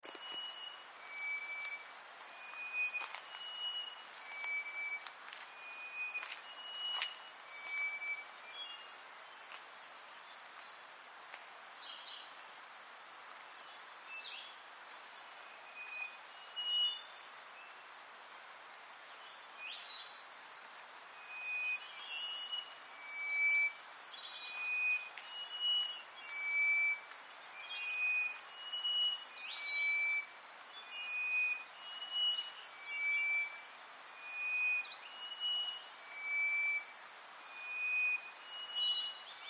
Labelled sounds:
Chestnut-breasted Wren (Cyphorhinus thoracicus)
- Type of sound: song
- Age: adult
- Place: Area natural el sutu Mistrato, Risaralda, Colombia
- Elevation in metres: 1800
- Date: 2021-04-11 10:30